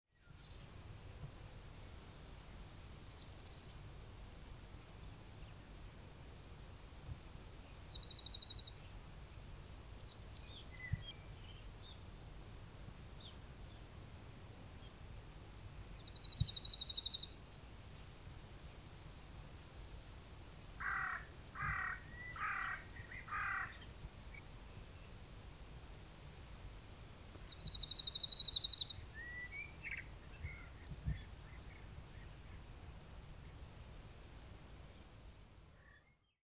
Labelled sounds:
European Serin (Serinus serinus)
- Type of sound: song
- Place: Acquapendente, Province of Viterbo, Lazio, Italy
- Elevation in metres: 400
- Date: 2022-07-11 13:30